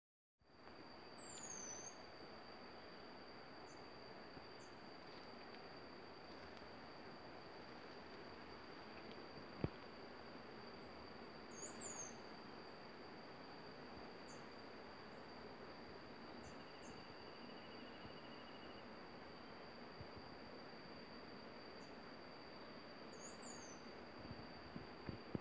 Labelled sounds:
Purplish-mantled Tanager (Iridosornis porphyrocephalus)
- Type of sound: song
- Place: RNA Arrierito Antioqueño, Anorí, Antioquia, Colombia
- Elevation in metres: 1800
- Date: 2016-09-29 07:30